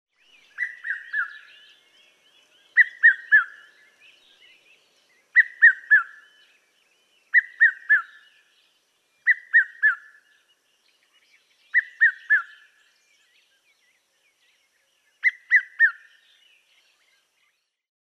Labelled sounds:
Red-chested Cuckoo (Cuculus solitarius)
- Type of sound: song
- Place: Mkhuze Game Reserve, Kwazulu-Natal, South Africa
- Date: 2014-11-05 07:00